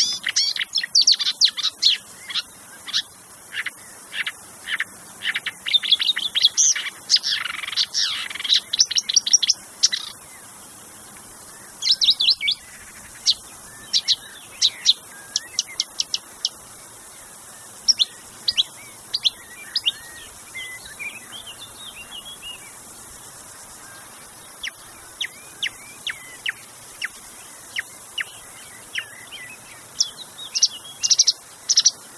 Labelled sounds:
Marsh Warbler (Acrocephalus palustris)
- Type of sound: song